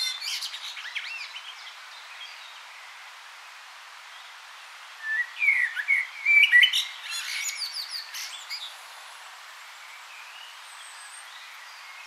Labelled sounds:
Common Blackbird (Turdus merula)
- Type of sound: song